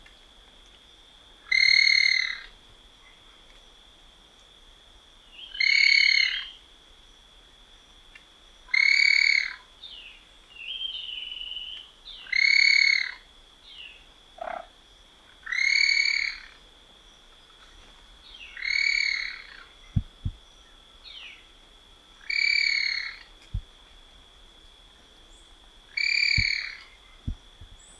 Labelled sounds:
Snethlage's Tody-Tyrant (Hemitriccus minor)
- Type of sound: song
- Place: Palestina, Baures, Itenez, Beni Department, Bolivia
- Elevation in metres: 170
- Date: 2020-11-04 07:11
- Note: natural song